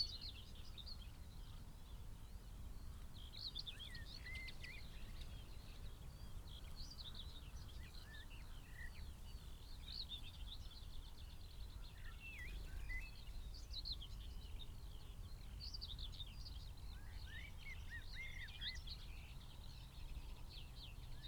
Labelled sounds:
Common Whitethroat (Curruca communis)
- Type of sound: song